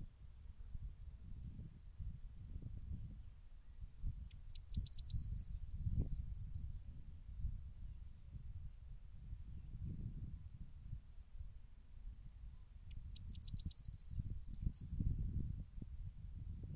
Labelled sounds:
Corn Bunting (Emberiza calandra)
- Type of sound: song